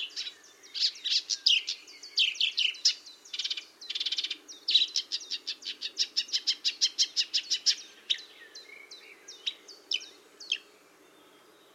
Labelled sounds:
Marsh Warbler (Acrocephalus palustris)
- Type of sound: song